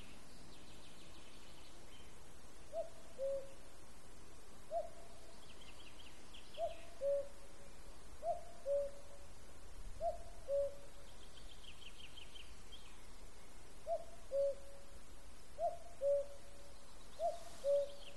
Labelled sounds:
Common Cuckoo (Cuculus canorus)
- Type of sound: song